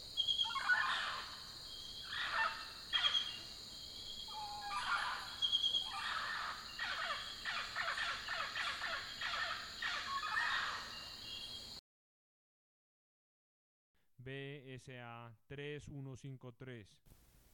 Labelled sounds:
Southern Mealy Amazon (Amazona farinosa)